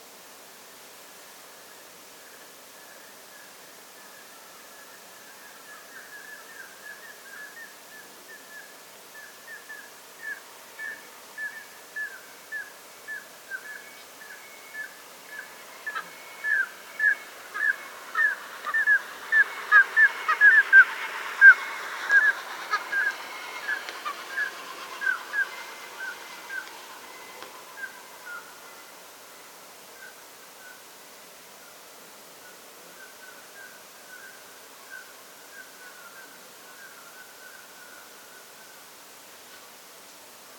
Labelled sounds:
Common Scoter (Melanitta nigra)
- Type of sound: nocturnal flight call
- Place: Tierp, Tierp Municipality, Uppsala län, Sweden
- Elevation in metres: 30
- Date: 2020-04-29 01:00